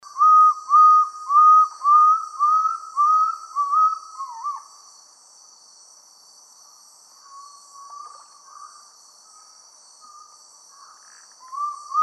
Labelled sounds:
Oriental Bay Owl (Phodilus badius)
- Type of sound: song
- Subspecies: badius
- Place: Tenegang tributary, Lower Kinabatangan River, Sabah, Borneo, Malaysia
- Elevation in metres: 10
- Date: 2019-03-14 20:10